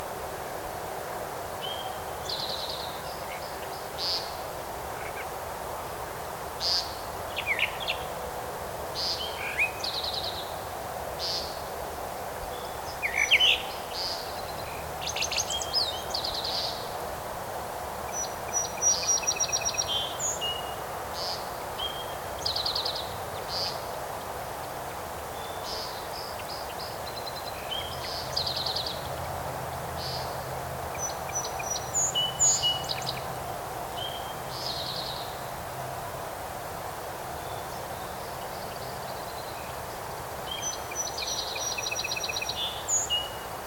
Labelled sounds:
Brown Thrasher (Toxostoma rufum)
- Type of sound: song
- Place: McMaster Conservation Corridor (near Hamilton), Hamilton Division, Ontario, Canada
- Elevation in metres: 110
- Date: 2020-03-30 05:30